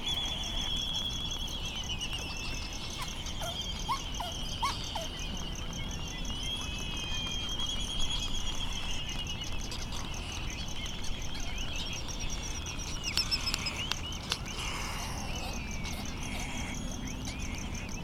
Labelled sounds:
Laysan Albatross (Phoebastria immutabilis)